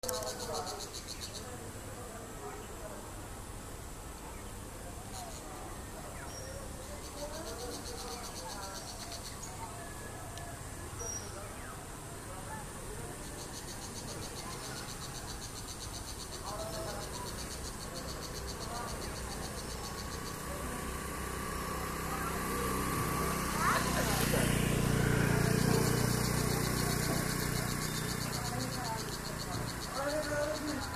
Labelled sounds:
Brown Shrike (Lanius cristatus)
- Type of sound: call
- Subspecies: cristatus
- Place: IIT Guwahati Helipad (near Guwahati), Kamrup, Assam, India
- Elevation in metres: 60
- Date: 2016-10-27 10:00